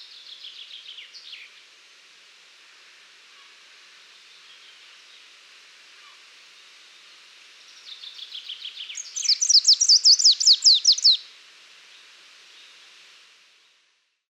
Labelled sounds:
Greenish Warbler (Phylloscopus trochiloides)
- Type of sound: song